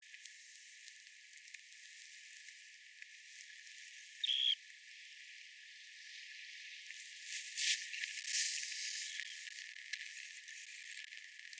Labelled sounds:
Dunlin (Calidris alpina)
- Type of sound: call
- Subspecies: centralis
- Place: Kazaly District, Kyzylorda Province, Kazakhstan
- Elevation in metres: 90
- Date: 2014-04-30 08:30